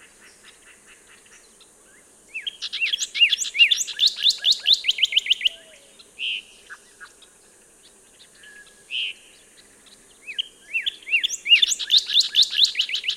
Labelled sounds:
Northern Cardinal (Cardinalis cardinalis)
- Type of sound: song